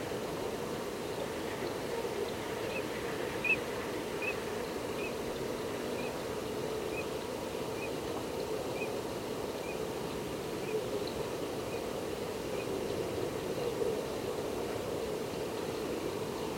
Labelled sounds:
Eurasian Teal (Anas crecca)
- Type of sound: call, flight call, nocturnal flight call
- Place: Great Britain (near Meppershall), Central Bedfordshire, England, United Kingdom
- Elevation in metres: 70
- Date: 2020-03-24 20:19
- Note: Recorder runs all night. No modification to recording, but 300Hz high-pass filter set on recorder